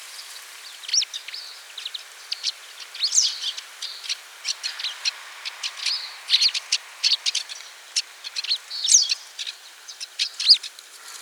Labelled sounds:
Eurasian Tree Sparrow (Passer montanus)
- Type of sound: flight call
- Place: Włodawa (near Żłobek), włodawski, lubelskie, Poland
- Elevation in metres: 160
- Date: 2019-03-21 09:00